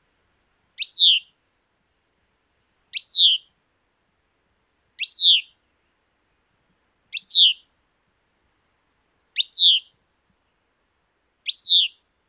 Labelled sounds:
Bicknell's Thrush (Catharus bicknelli)
- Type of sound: call